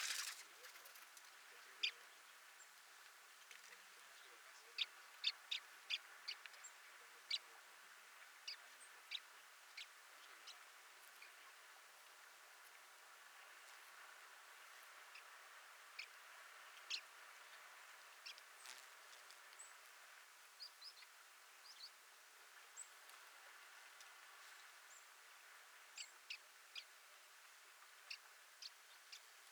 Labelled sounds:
European Rock Pipit (Anthus petrosus)